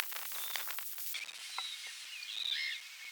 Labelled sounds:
Dunlin (Calidris alpina)
- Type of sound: call, flight call
- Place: Swale District (near Oare), Kent, England, United Kingdom
- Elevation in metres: 0
- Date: 2020-07-31 14:25
- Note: Slightly modified with High Pass Filter and amplification, due to strong wind. Recorded using Tascam DR-05x recorder and a Depusheng Shotgun Microphone from Oare Marshes NNR. Bird was on saltmarsh at High Tide